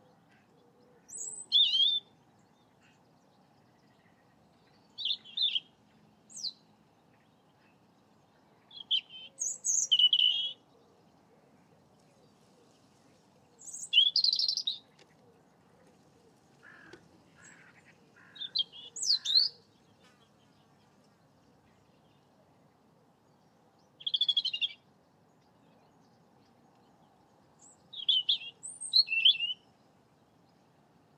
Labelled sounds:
European Robin (Erithacus rubecula)